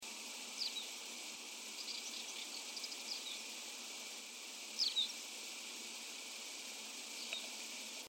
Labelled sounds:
Tawny Pipit (Anthus campestris)
- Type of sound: song
- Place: Leucate, Aude, Languedoc-Roussillon, France
- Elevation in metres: 40
- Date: 2015-05-02 12:00